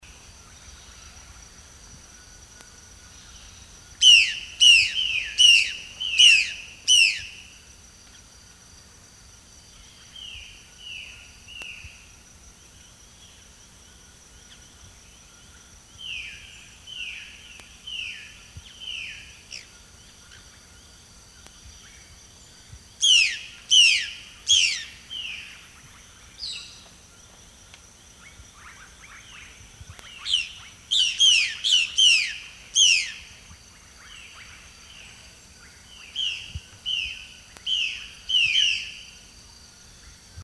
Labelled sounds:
Violaceous Jay (Cyanocorax violaceus)
- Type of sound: call
- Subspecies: violaceus
- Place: Sucumbíos: Mirador de Lumbaqui, Ecuador
- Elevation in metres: 800
- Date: 2012-03-26 17:15